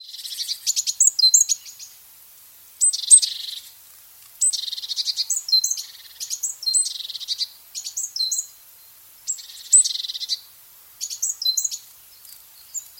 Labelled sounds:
Great Tit (Parus major)
- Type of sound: call
- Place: Handschuhsheimer Feld, (near Heidelberg), Baden-Württemberg, Germany
- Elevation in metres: 110
- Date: 2021-03-28 09:21